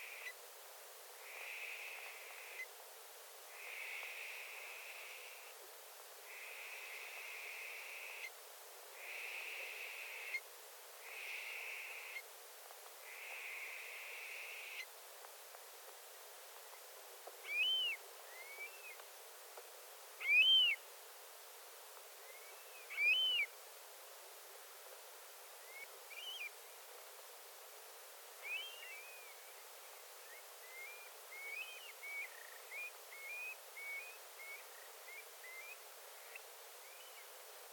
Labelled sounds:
Eurasian Stone-curlew (Burhinus oedicnemus)